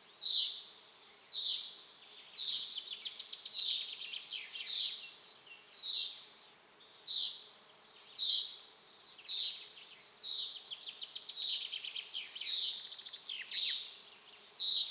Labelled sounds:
Common Chaffinch (Fringilla coelebs)
- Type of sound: call